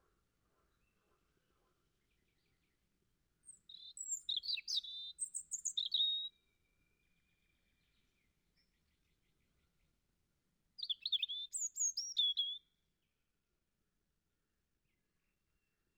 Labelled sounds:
European Robin (Erithacus rubecula)
- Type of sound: song